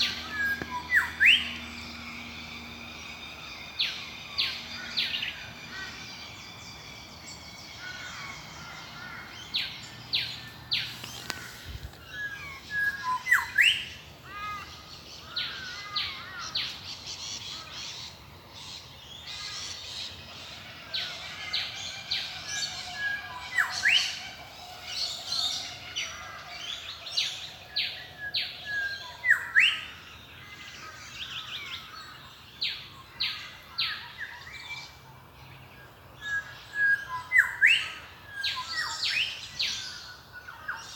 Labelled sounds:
Grey Shrikethrush (Colluricincla harmonica)
- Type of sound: song